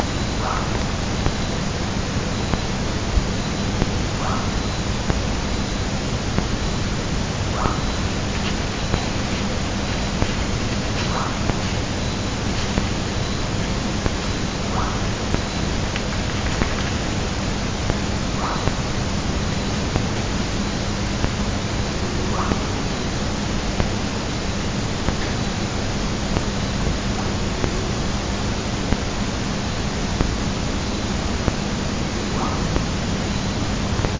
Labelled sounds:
Indian Scops Owl (Otus bakkamoena)
- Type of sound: call
- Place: Bengaluru, Bengaluru, Karnataka, India
- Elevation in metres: 900
- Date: 2015-03-13 02:00